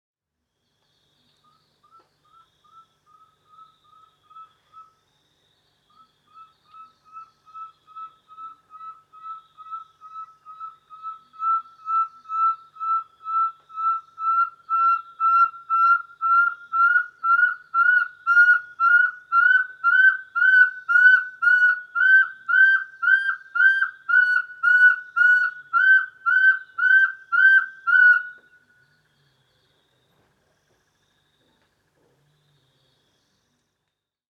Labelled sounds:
Pearl-spotted Owlet (Glaucidium perlatum)
- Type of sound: song
- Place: Manyeleti Game Reserve, South Africa
- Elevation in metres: 360
- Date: 2023-08-31 03:30